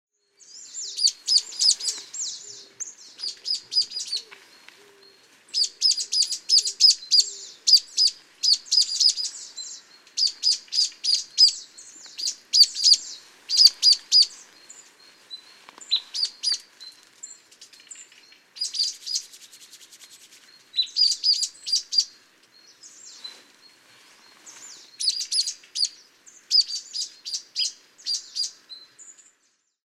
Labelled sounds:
Bar-throated Minla (Actinodura strigula)